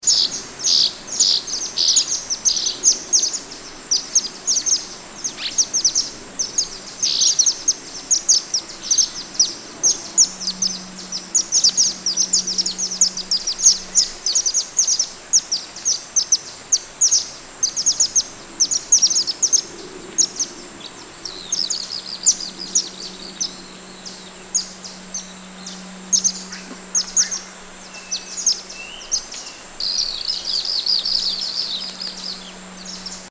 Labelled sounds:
Grey-rumped Swift (Chaetura cinereiventris)
- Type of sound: canto em voo
- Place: RPPN Estação Veracel, Porto Seguro-BA, Bahia, Brazil
- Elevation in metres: 80
- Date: 2016-09-16 16:10
- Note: remarks:Pelo menos 60 indivíduos; habitat:Mata Atlântica; recorder:Sony PCM-M10; microphone:Sennheiser ME-066; volume setting:6.; weather:Ensolarado